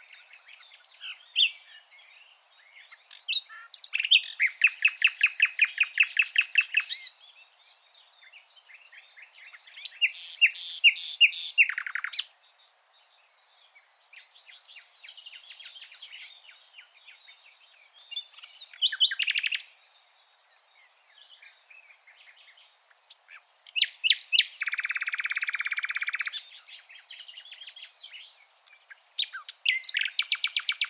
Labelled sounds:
Common Nightingale (Luscinia megarhynchos)
- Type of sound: song